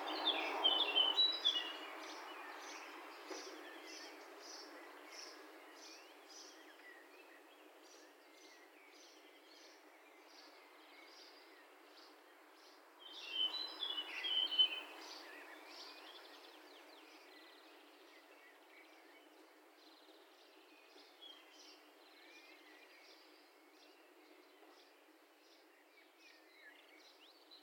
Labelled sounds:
House Sparrow (Passer domesticus)